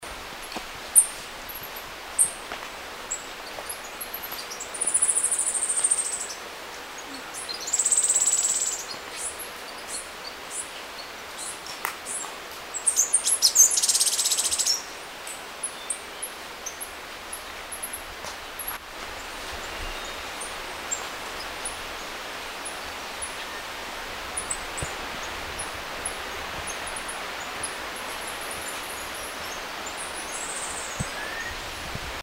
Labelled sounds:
Sooty-capped Bush Tanager (Chlorospingus pileatus)
- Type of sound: call
- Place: Sevegre Lodge, San Gerardo de Dota, Costa Rica
- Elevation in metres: 1200
- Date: 2012-06-30
- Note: several birds moving through understory